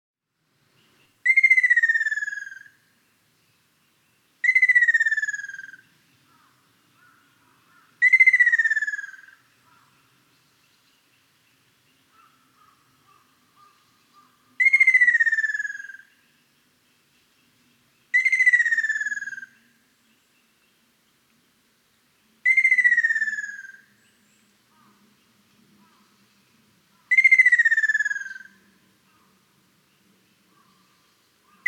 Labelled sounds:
Ruddy Kingfisher (Halcyon coromanda)